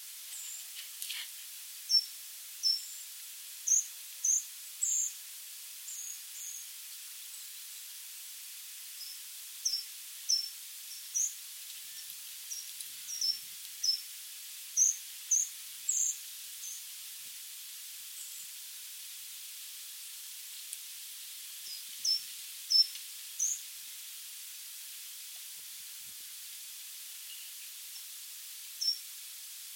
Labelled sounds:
Short-toed Treecreeper (Certhia brachydactyla)
- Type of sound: call